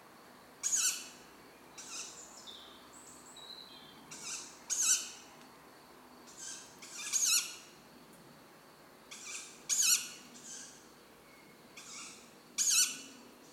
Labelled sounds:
Tawny Owl (Strix aluco)
- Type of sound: begging call